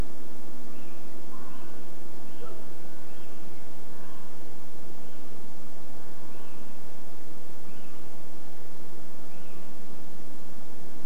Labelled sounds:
Little Owl (Athene noctua)
- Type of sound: call
- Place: Beaumont-lès-Valence, Drôme, Auvergne-Rhône-Alpes, France
- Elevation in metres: 150
- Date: 2020-04-04 04:43